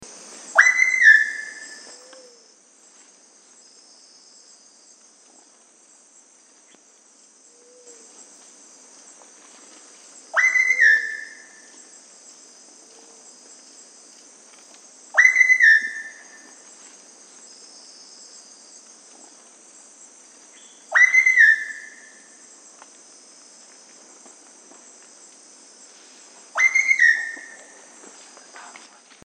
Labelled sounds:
Black Butcherbird (Melloria quoyi)
- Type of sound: song
- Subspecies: quoyi
- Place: Nimbokrang, Papua, Indonesia
- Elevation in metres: 70
- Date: 2014-07-26 03:37